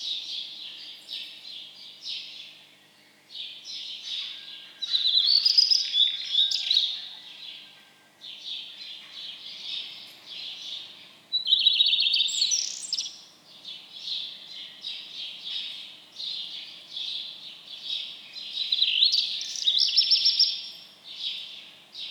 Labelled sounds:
Common Redstart (Phoenicurus phoenicurus)